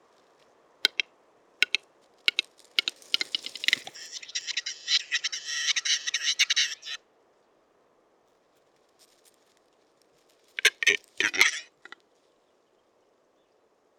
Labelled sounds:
Western Capercaillie (Tetrao urogallus)
- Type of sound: song, song of victory, successfully chasing rival
- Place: Bellefontaine, Jura, Bourgogne-Franche-Comté, France
- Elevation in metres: 1300
- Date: 2021-04-19 06:30